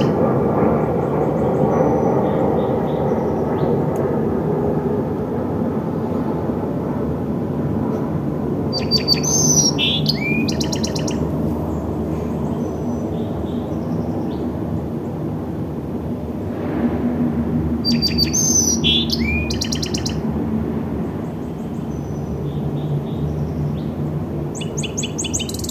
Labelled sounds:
Song Sparrow (Melospiza melodia)
- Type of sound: song